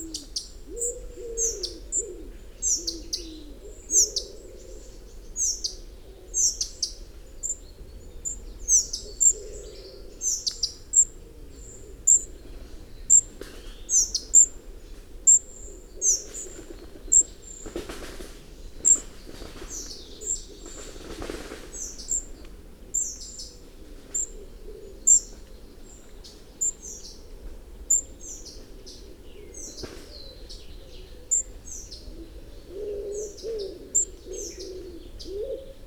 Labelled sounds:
Spotted Flycatcher (Muscicapa striata)
- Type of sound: call